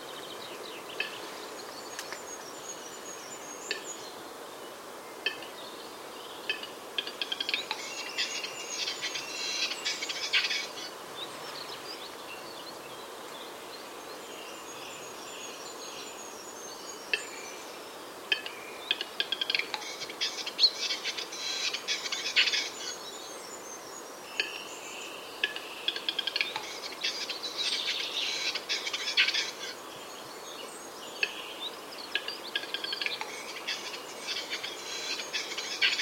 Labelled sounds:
Western Capercaillie (Tetrao urogallus)
- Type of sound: song